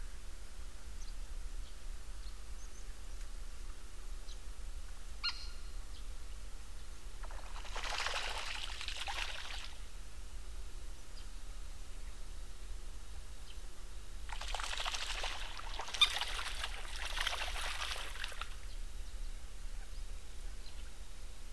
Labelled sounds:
Common Moorhen (Gallinula chloropus)
- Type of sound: call